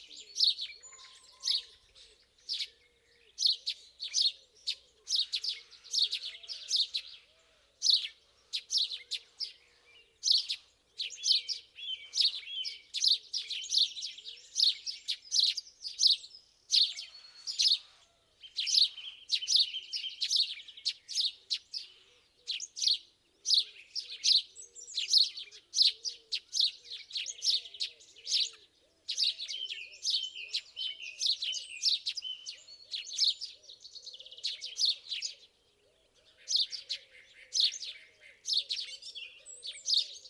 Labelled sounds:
House Sparrow (Passer domesticus)
- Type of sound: call